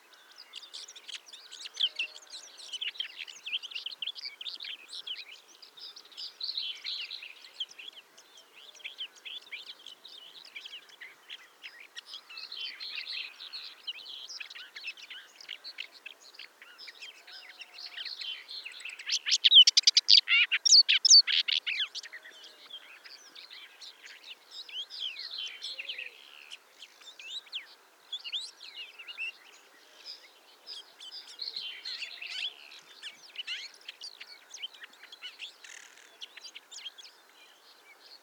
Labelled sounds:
Red-backed Shrike (Lanius collurio)
- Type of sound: song
- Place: Karaguma, Kazakhstan
- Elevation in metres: 752
- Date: 2011-05-22 05:07